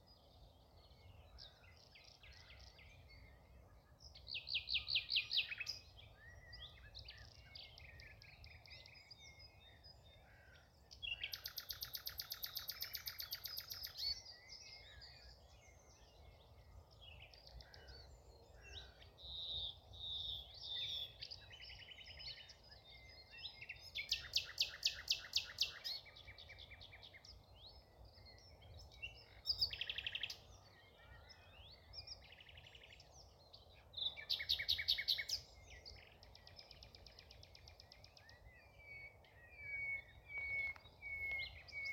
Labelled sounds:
Common Nightingale (Luscinia megarhynchos)
- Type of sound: song